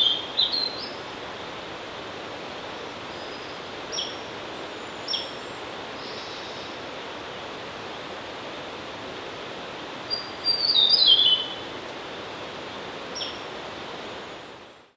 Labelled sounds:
Javan Tesia (Tesia superciliaris)